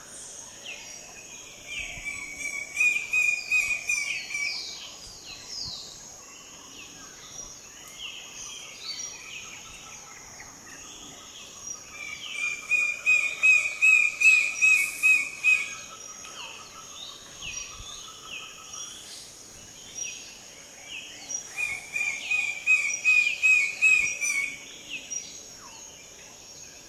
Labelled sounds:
Checker-throated Woodpecker (Chrysophlegma mentale)
- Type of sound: call
- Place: Danum Valley Field Centre, Danum Valley, Sabah, Borneo, Malaysia
- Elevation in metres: 160
- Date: 2015-08-22 08:00